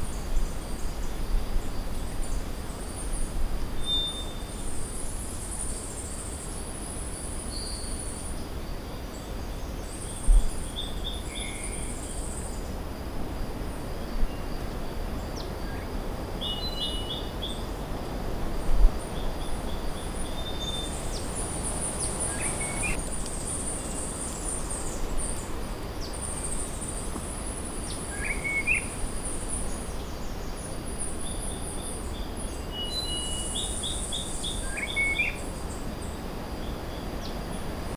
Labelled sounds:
Varied Solitaire (Myadestes coloratus)
- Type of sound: song